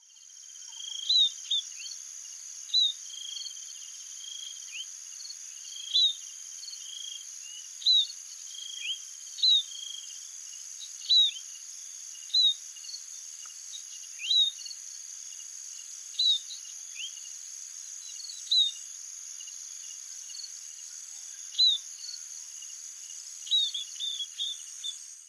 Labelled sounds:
Scaly-breasted Munia (Lonchura punctulata)
- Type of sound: call
- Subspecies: topela
- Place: Nong Khamsen wetland, Vientiane Prefecture, Laos
- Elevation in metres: 170
- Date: 2020-08-09 07:15
- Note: Two birds calling while sitting/feeding in tall grasses, before flying off